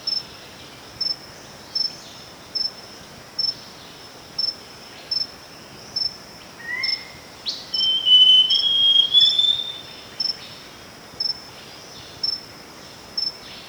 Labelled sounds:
Scaly-crowned Babbler (Malacopteron cinereum)
- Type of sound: song